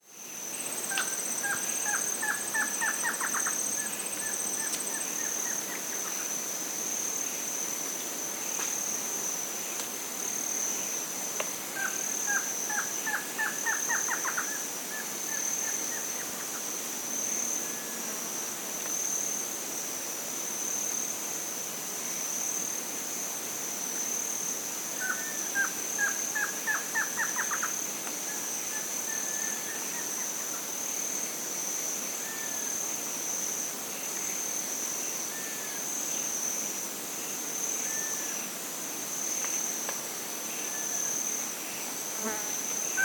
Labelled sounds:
Northern Slaty Antshrike (Thamnophilus punctatus)
- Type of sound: song
- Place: Cabo Frio camp -- Biological Dynamics of Forest Fragments Project, Brazil
- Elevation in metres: 130
- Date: 2018-07-16 10:01